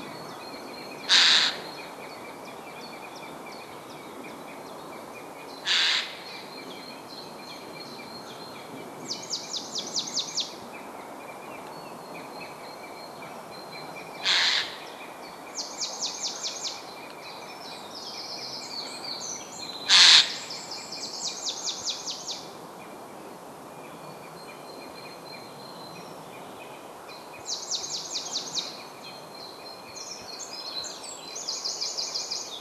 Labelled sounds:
Eurasian Jay (Garrulus glandarius)